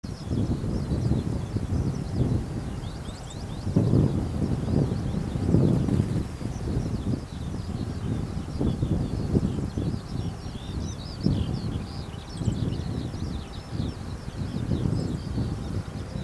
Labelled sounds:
Eurasian Skylark (Alauda arvensis)
- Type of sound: song
- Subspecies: intermedia
- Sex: male
- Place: Khasanskiy rayon, Primorskiy kray, Russian Federation
- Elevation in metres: 10
- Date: 2015-05-27 14:00